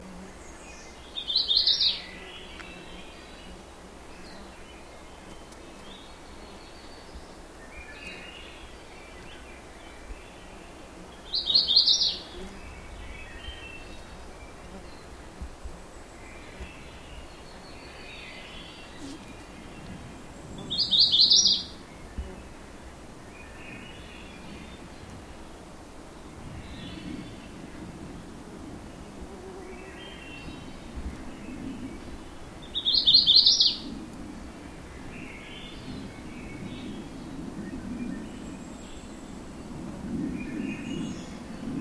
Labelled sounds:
Magnolia Warbler (Setophaga magnolia)
- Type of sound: song
- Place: Jefferson Notch, Coos Co., New Hampshire, United States
- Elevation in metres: 900
- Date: 2017-06-17 19:25
- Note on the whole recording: Recorded in boreal forest along the road near the carpark at the Caps Ridge Trailhead. Loads of black flies were buzzing around my head and are also audible. Arg. Equipment: Sony PCM-M10 recorder and a Sennheiser ME67 microphone. Edits: trimmed and normalized to -3 dB